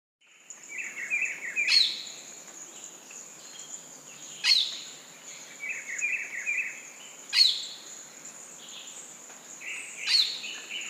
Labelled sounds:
Plain Parakeet (Brotogeris tirica)
- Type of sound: call
- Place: Caraguatatuba, Paraibuna, São Paulo, Brazil
- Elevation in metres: 800
- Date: 2014-10-05 09:30